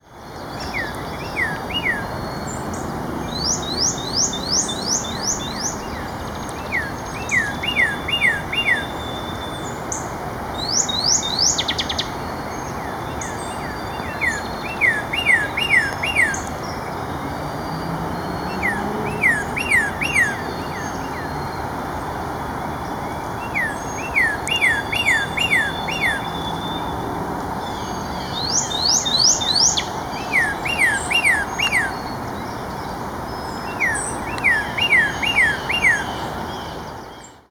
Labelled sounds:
Northern Cardinal (Cardinalis cardinalis)
- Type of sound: song
- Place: Fort Washington State Park, Montgomery County, Pennsylvania, United States
- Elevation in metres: 80
- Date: 2017-04-15 09:11
- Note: Song contains some abnormal phrases